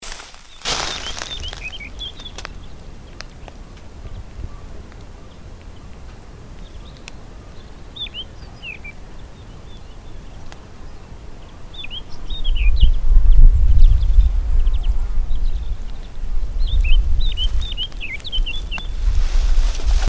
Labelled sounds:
Eurasian Blackcap (Sylvia atricapilla)
- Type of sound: song
- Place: Peglio, Italy
- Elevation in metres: 800
- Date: 2011-05-13 09:00